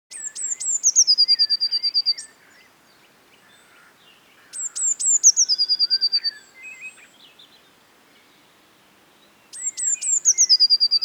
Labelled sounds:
Eurasian Blue Tit (Cyanistes caeruleus)
- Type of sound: call
- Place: Teignbridge District (near Bovey Tracey), Devon, England, United Kingdom
- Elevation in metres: 280
- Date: 2017-03-11 07:00